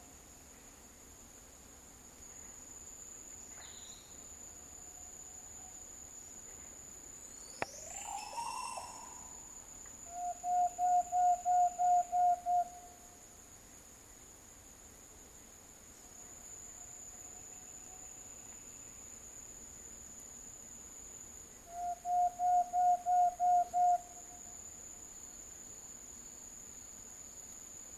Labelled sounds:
Thrush-like Antpitta (Myrmothera campanisona)
- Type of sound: song